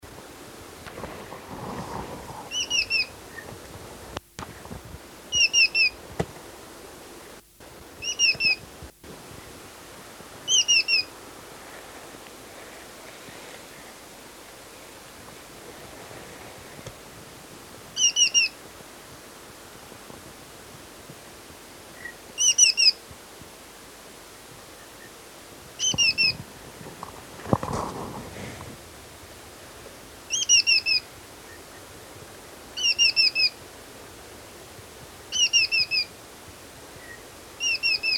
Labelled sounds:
Paramillo Tapaculo (Scytalopus canus)
- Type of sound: call
- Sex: female, male
- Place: Antioquia: Páramo de Frontino camp 1, Colombia
- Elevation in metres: 3500
- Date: 2004-08-06 16:20
- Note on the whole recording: Tape ref. B 159, 160, 161, 175-200